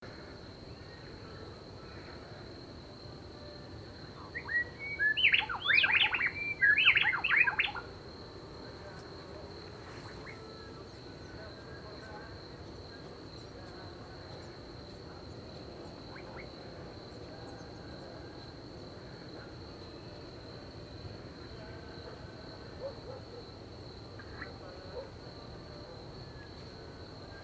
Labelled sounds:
Whiskered Wren (Pheugopedius mystacalis)
- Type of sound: song
- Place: Reserva La Montaña Aula Manzanillo, Colombia
- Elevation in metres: 2100
- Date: 2017-09-26 08:00